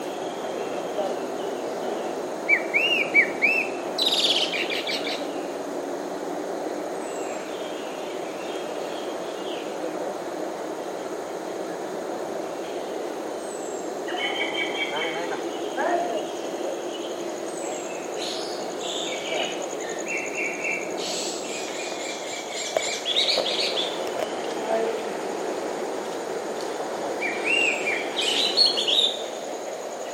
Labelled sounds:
Indian Blackbird (Turdus simillimus)
- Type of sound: song
- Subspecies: nigropileus
- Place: Valvan Dam, Lonavala, India
- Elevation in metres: 600
- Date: 2011-04-07 19:11